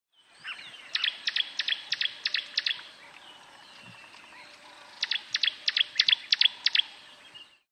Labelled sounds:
Green-backed Camaroptera (Camaroptera brachyura)